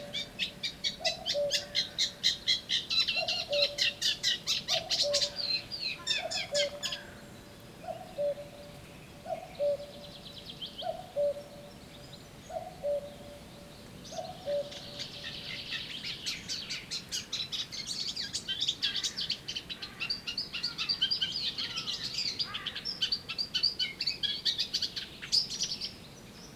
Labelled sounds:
Eurasian Reed Warbler (Acrocephalus scirpaceus)
- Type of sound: song